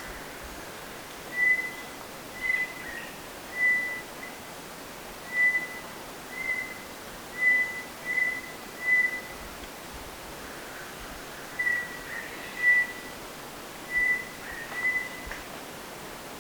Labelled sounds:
Dark Batis (Batis crypta)
- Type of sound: call